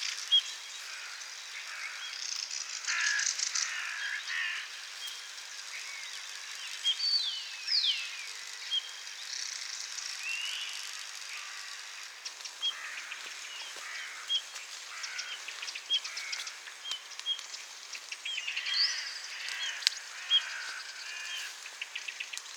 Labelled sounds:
Eurasian Bullfinch (Pyrrhula pyrrhula)
- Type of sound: call